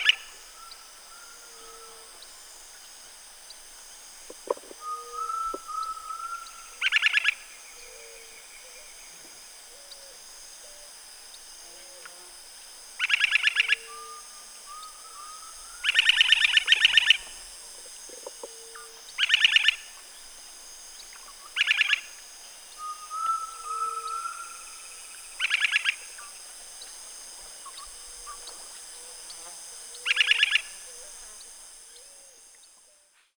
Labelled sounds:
Pied Plover (Hoploxypterus cayanus)
- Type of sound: canto